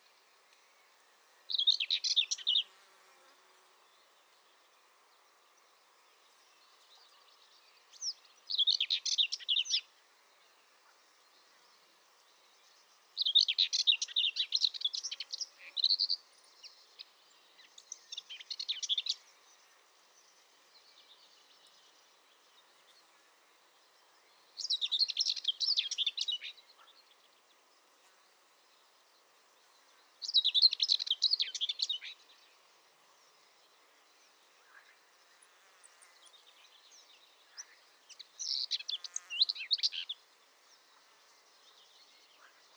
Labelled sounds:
Common Whitethroat (Curruca communis)
- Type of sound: song
- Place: Arrondissement de Bernay (near Saint-Sulpice-de-Grimbouville), Eure, Normandy, France
- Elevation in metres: 0
- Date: 2022-05-16 15:46